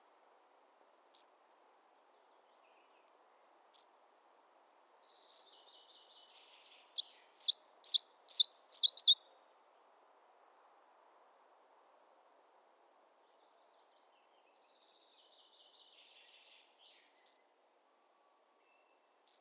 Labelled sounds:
Red-breasted Flycatcher (Ficedula parva)
- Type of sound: song
- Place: Grössjön, Umeå, Västerbotten, Sweden
- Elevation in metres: 30
- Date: 2017-05-26 04:07